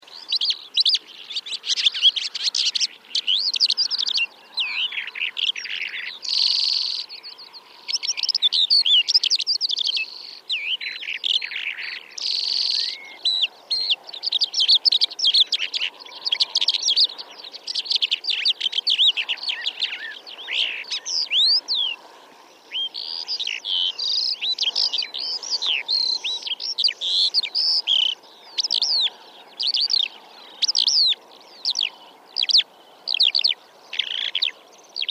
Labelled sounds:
Calandra Lark (Melanocorypha calandra)
- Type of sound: song
- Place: Timoneda d'Alfés, Lleida, Catalonia, Spain
- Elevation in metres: 150
- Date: 2011-03-20 7:30